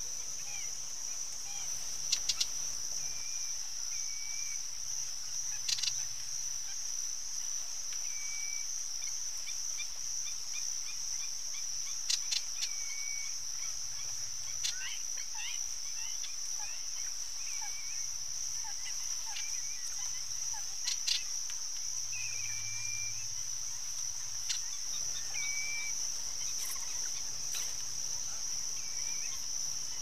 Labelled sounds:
Eurasian Reed Warbler (Acrocephalus scirpaceus)
- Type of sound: call